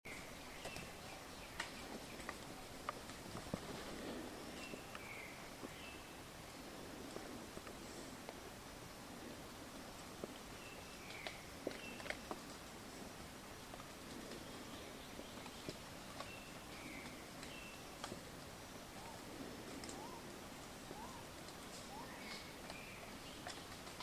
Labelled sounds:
Comoros Thrush (Turdus bewsheri)
- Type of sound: song
- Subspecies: bewsheri
- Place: Moya, Comoros
- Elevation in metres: 420
- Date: 2014-12-11 11:00
- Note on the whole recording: A distinctive taxon, much more scaly below than GC or Moheli birds